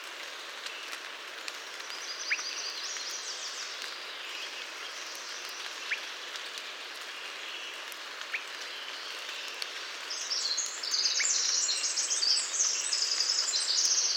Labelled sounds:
Swainson's Thrush (Catharus ustulatus)
- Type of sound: call